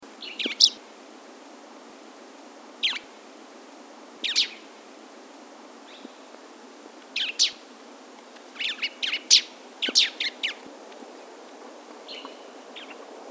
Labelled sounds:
Yellow-throated Sparrow (Gymnoris xanthocollis)
- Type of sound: call
- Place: Melghat Tiger Reserve, Maharashtra, India
- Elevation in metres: 650
- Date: 2013-01-31 15:30